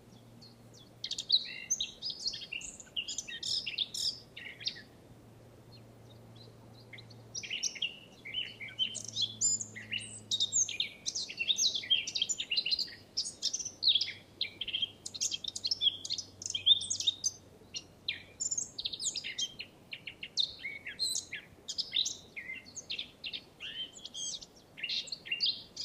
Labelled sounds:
Eurasian Blackcap (Sylvia atricapilla)
- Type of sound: song